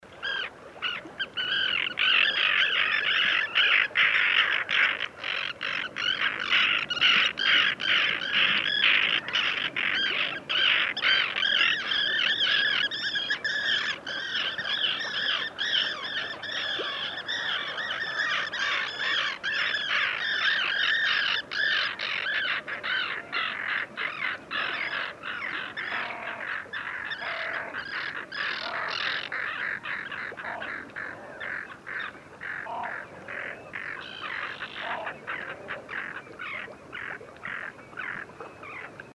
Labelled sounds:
Common Tern (Sterna hirundo)
- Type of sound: call, series of calls, conflict call
- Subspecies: hirundo
- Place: Stary Talap, Kazakhstan
- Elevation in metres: 331
- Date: 2011-04-25 10:07